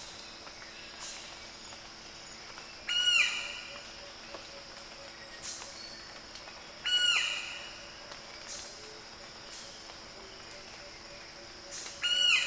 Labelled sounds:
White-bellied Woodpecker (Dryocopus javensis)
- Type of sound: call